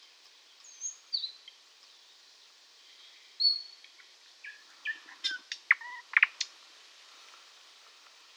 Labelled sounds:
Thrush Nightingale (Luscinia luscinia)
- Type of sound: song, shy song
- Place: Tähtvere Parish, Tartu maakond, Estonia
- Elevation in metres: 30
- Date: 2020-07-05 22:00